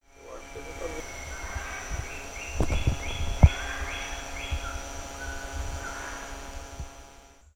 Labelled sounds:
Wing-banded Antbird (Myrmornis torquata)
- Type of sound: song
- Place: Reserva Biologica do Gurupi, Brazil
- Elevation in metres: 190
- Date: 2017-12-10 07:30